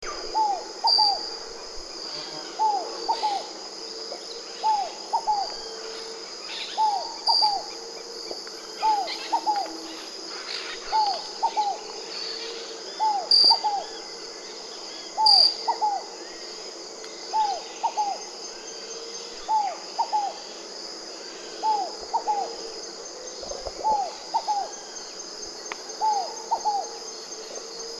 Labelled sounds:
Scaled Dove (Columbina squammata)
- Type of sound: song
- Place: Porto Seguro, Bahia, Brazil
- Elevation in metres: 80
- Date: 2017-05-16 07:00
- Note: FCF2103 - Fonoteca Casa da Floresta